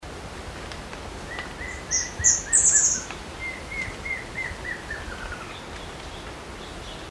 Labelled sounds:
Roraiman Flycatcher (Myiophobus roraimae)
- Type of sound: song
- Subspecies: rufipennis
- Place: Zamora-Chinchipe: Filo de Chumbiriatza, tepui 4.5 km SW Las Orchideas, above "Cabañas Yankuam", Nangaritza Valley, Ecuador
- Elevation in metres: 1550
- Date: 2007-04-03 07:15